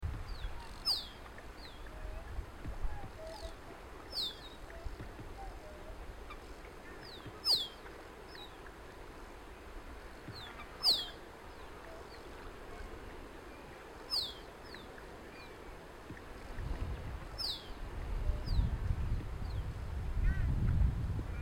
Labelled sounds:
Musk Duck (Biziura lobata)
- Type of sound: song
- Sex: male
- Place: Werribee Treatment Plant, Victoria, Australia
- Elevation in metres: 0
- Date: 2020-03-09 12:15
- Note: Two birds calling from a wetland